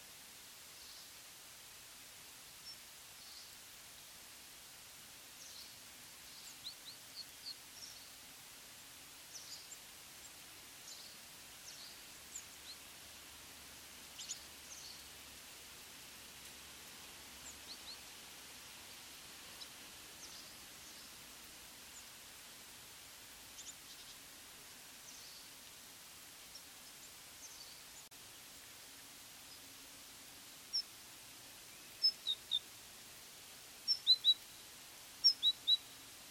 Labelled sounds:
Great Tit (Parus major)
- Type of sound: call